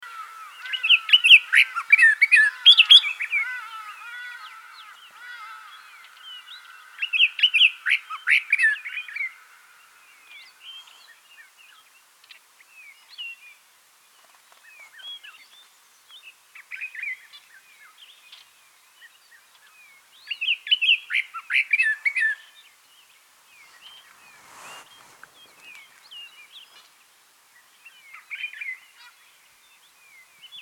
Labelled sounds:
Bush Blackcap (Sylvia nigricapillus)
- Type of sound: song
- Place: Lower riverine plain, Sani Pass road, Mkhomazi Wilderness area, East Griqualand, KwaZulu-Natal, South Africa
- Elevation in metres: 1600
- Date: 2019-11-11 05:40